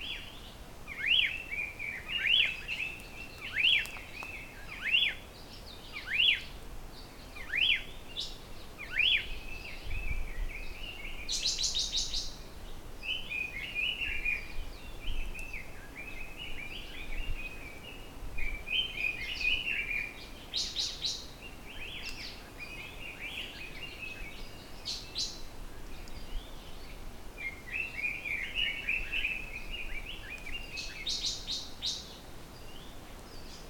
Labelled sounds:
Hawaii Elepaio (Chasiempis sandwichensis)